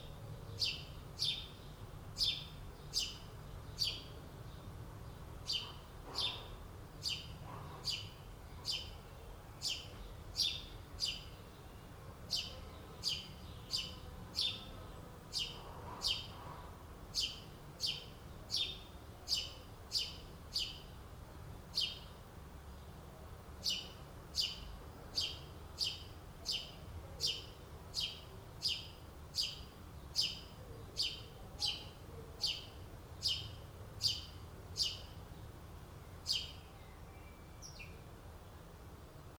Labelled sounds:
House Sparrow (Passer domesticus)
- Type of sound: song